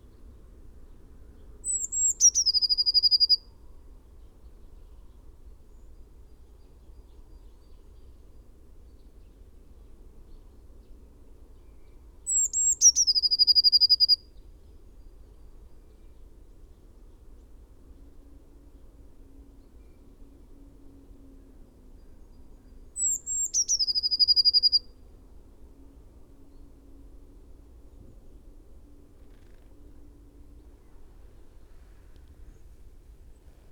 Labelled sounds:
Eurasian Blue Tit (Cyanistes caeruleus)
- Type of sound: song